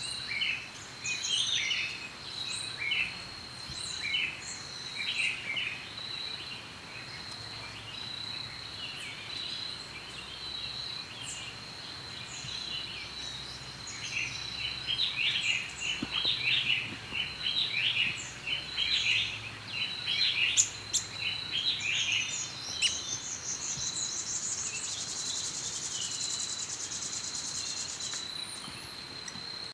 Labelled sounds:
Grey-breasted Wood Wren (Henicorhina leucophrys)
- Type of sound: song